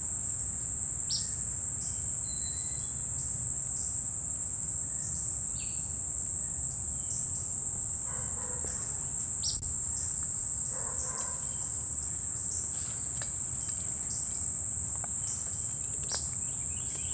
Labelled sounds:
Yellow-bellied Flycatcher (Empidonax flaviventris)
- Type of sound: call